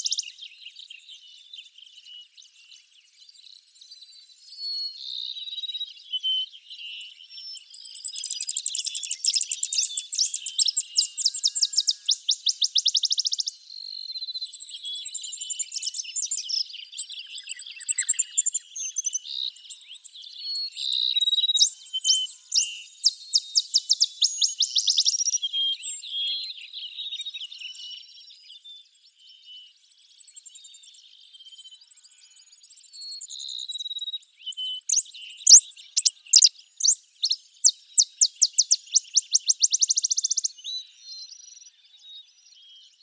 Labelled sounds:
Botteri's Sparrow (Peucaea botterii)
- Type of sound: dawn song